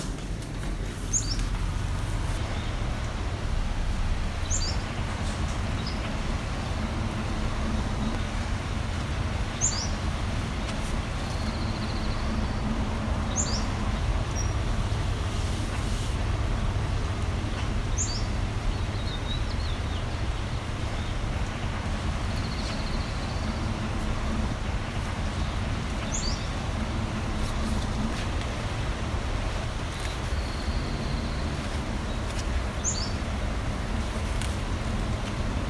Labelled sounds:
Pacific-slope Flycatcher (Empidonax difficilis)
- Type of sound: call, song
- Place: Los Angeles, Los Angeles County, California, United States
- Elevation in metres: 180
- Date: 2021-06-10 13:30